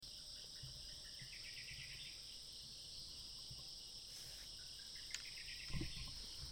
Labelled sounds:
Buff-collared Nightjar (Antrostomus ridgwayi)
- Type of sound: song
- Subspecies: ridgwayi
- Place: Rancho Tierra Colorada, Mexico
- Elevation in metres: 800
- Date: 2021-11-10 18:00